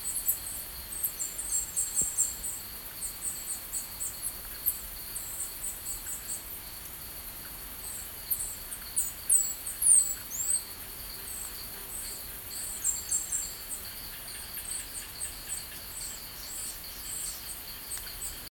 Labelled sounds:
Madagascar Yellowbrow (Crossleyia xanthophrys)